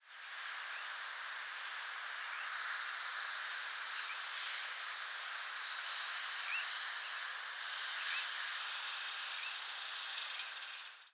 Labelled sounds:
Sandwich Tern (Thalasseus sandvicensis)
- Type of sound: nocturnal flight call
- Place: Tarnos, Landes, Nouvelle-Aquitaine, France
- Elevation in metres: 40
- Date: 2024-04-11 22:00